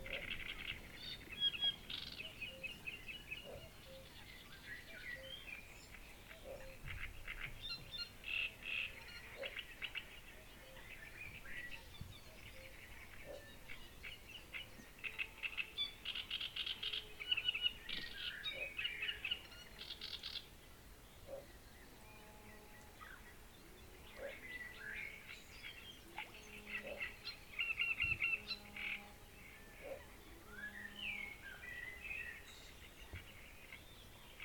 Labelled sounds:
Great Reed Warbler (Acrocephalus arundinaceus)
- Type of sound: song
- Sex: male
- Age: adult
- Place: Arrondissement de Châlons-en-Champagne (near Belval-en-Argonne), Marne, Grand Est, France
- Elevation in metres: 160
- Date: 2022-05-31 21:07